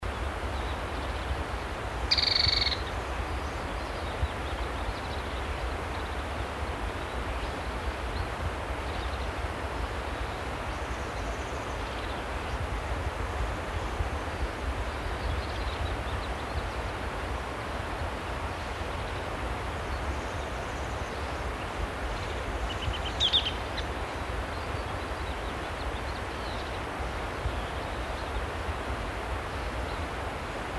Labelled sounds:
Mouse-colored Tyrannulet (Phaeomyias murina)
- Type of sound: call
- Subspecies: incomta
- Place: Imbabura: sideroad on Ibarra-Lita road, Ecuador
- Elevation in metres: 1200
- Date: 2015-03-21 06:20